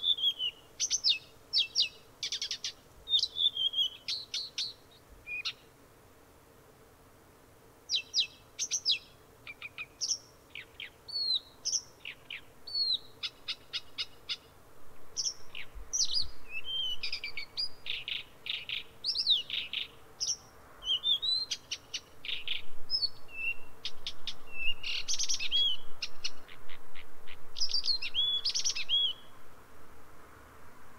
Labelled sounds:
Blyth's Reed Warbler (Acrocephalus dumetorum)